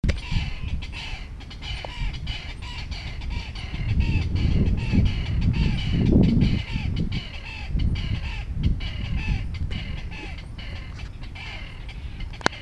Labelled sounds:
Mangrove Rail (Rallus longirostris)
- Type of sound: song
- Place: Trayecto hacia Punta Ratón, Choluteca, Honduras
- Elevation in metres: 0
- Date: 2015-08-23 16:30